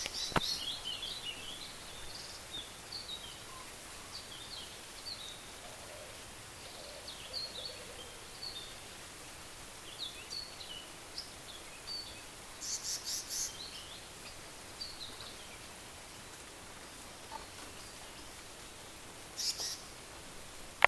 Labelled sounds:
Annobon Paradise Flycatcher (Terpsiphone smithii)
- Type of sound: call
- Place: Near Pico Lago Annobon Island, Equatorial Guinea
- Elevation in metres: 350
- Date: 2016-10-22 16:30